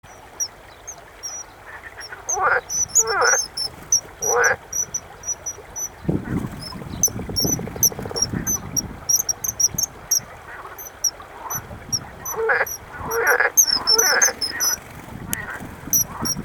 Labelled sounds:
Common Kingfisher (Alcedo atthis)
- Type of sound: call
- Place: Kitab, Kitab District, Kashkadarya Province, Uzbekistan
- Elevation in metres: 650
- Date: 2014-05-11 07:00